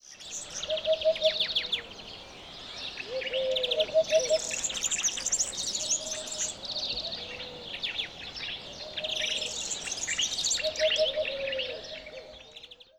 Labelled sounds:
Eurasian Hoopoe (Upupa epops)
- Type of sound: song
- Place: Mazzouna, Sidi Bou Zid, Tunisia
- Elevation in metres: 120
- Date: 2016-02-12 07:10
- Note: Low-pass filtered (1000Hz, 6dB)